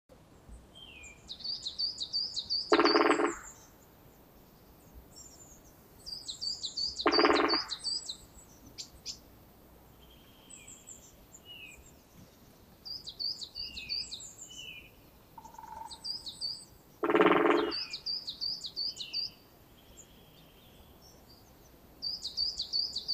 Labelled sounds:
Great Spotted Woodpecker (Dendrocopos major)
- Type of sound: drumming
- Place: Oder-Spree (near Storkow (Mark)), Brandenburg, Germany
- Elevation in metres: 40
- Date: 2020-01-13 08:21